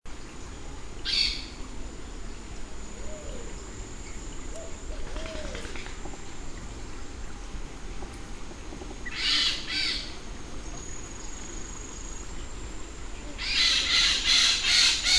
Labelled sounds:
Peach-fronted Parakeet (Eupsittula aurea)
- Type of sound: flight call
- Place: Emas National Park, Goias state, Brazil
- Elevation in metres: 850
- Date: 2001-04-14 17:09
- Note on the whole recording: gallery woodland in cerrado